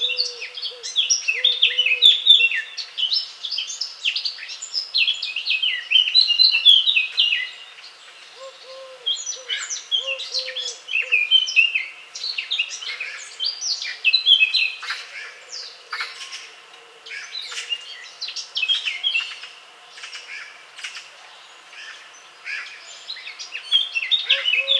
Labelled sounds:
Eurasian Blackcap (Sylvia atricapilla)
- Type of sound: song